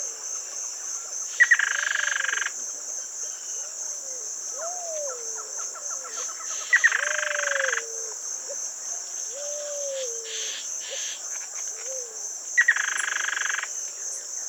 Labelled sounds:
Black-and-white Antbird (Myrmochanes hemileucus)
- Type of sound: song
- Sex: male
- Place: Alejandro Labaka, Orellana, Orellana, Ecuador
- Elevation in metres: 220
- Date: 2022-01-27 08:00
- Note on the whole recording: Different ind than XC700217